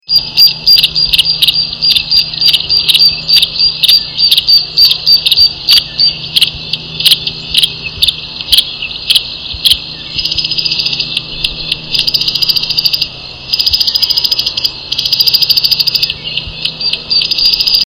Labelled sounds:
Luapula Cisticola (Cisticola luapula)
- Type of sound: song
- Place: Caprivi Game Park, Kavango, Namibia
- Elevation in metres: 1000
- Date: 2009-10-13 08:00